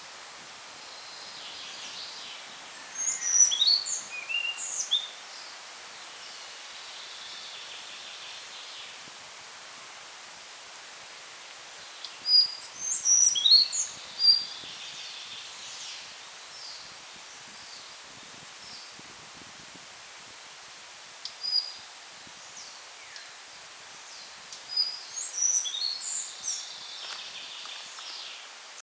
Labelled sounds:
Collared Flycatcher (Ficedula albicollis)
- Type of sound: song
- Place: Pavlov, Břeclav District, South Moravian Region, Czech Republic
- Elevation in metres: 500
- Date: 2015-05-18 11:00